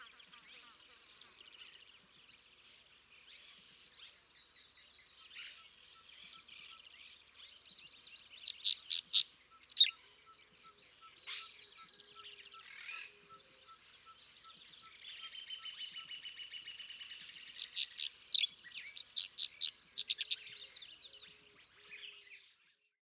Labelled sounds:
Brown-chested Martin (Progne tapera)
- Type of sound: song